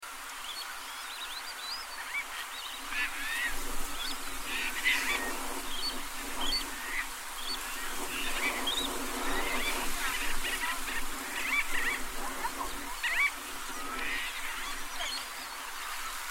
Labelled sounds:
Caspian Tern (Hydroprogne caspia)
- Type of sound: call
- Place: Tiaozini, Yancheng Shi, Jiangsu Sheng, China
- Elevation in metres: 0
- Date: 2021-09-20 11:30